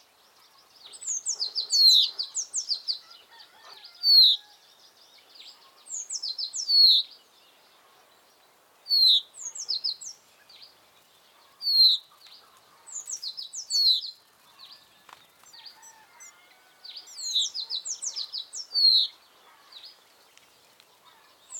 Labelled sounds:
Common Chaffinch (Fringilla coelebs)
- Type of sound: call